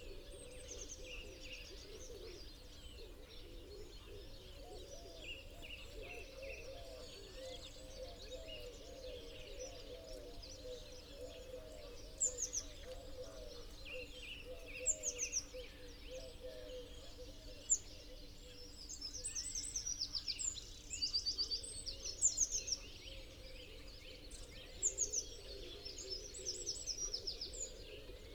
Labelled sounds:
Eurasian Blue Tit (Cyanistes caeruleus)